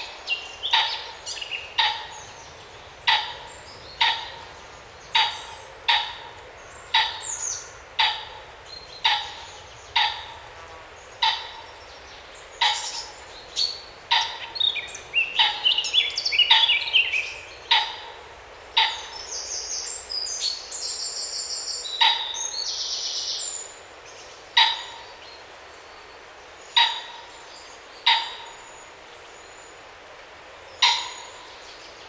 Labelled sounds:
Common Pheasant (Phasianus colchicus)
- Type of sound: call